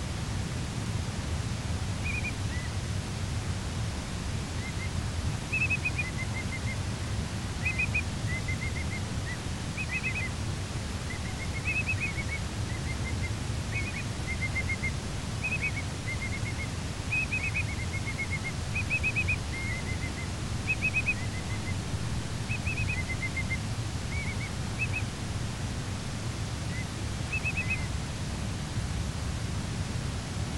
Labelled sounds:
Eurasian Whimbrel (Numenius phaeopus)
- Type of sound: nocturnal flight call